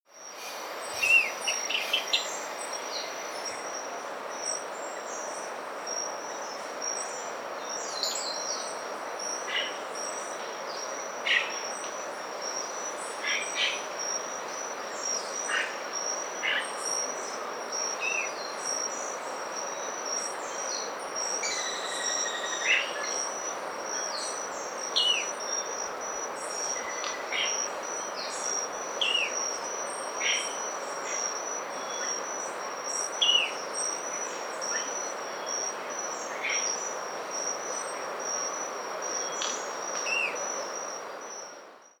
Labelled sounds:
Golden-headed Manakin (Ceratopipra erythrocephala)
- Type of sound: song
- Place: Camino al bosque La Llorona, Vereda Tabloncito, Tamara, Casanare, Colombia
- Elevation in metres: 580
- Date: 2015-03-20 06:15